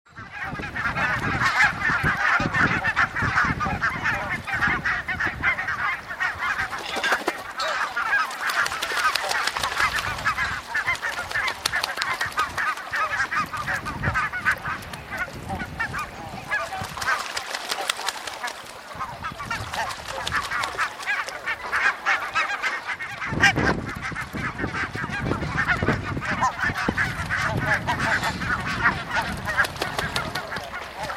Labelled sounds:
Barnacle Goose (Branta leucopsis)
- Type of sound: call
- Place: Ruissalo Island, Turku, Finland
- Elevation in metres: 0
- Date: 2015-07-01 10:15